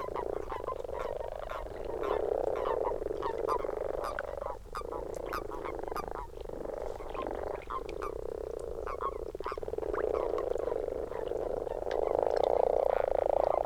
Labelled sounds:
Common Frog (Rana temporaria)
- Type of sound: advertisement call